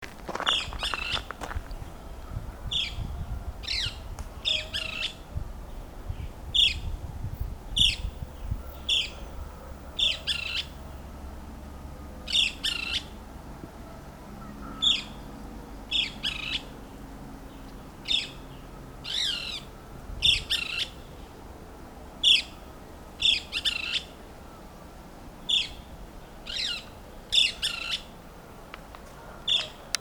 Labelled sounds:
Boat-billed Flycatcher (Megarynchus pitangua)
- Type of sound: song
- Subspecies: mexicanus
- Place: El Tizatillo, near Tegucigalpa, Honduras
- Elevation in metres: 1300
- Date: 2016-09-09 15:30